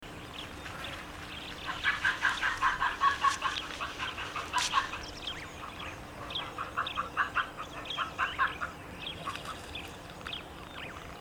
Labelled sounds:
Hooded Vulture (Necrosyrtes monachus)
- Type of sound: call
- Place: Gambela, Dembidolo Road, Ethiopia
- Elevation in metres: 550
- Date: 2014-12-17 10:20
- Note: weird barking calls from one of a group of this species on the ground in a small dump